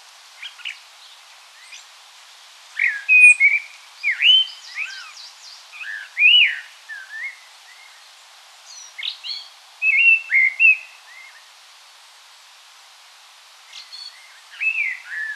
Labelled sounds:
Chinese Thrush (Turdus mupinensis)
- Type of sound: song